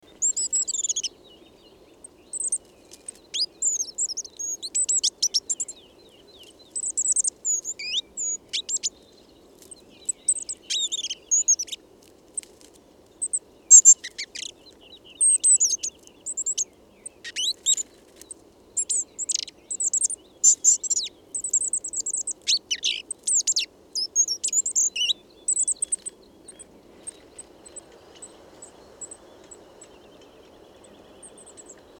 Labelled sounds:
Goldcrest (Regulus regulus)
- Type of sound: song
- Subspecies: regulus
- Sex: male
- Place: Forêt Domaniale des Trois Pignons (near Arbonne-la-Forêt), Seine-et-Marne, Île-de-France, France
- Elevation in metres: 70
- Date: 2016-03-22 10:30
- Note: Subsong with mimicries